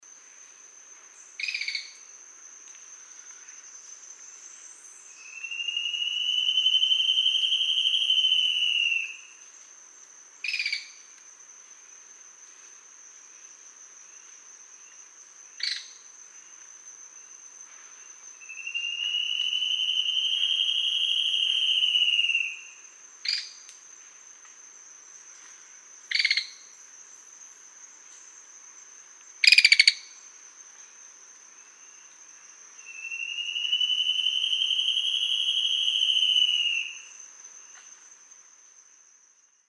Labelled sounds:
Spot-backed Antshrike (Hypoedaleus guttatus)
- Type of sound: Song
- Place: Reserva Ecológica de Guapiaçu, RJ, Brazil
- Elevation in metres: 200
- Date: 2006-11-02 06:45
- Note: Secondary humid forest. After playback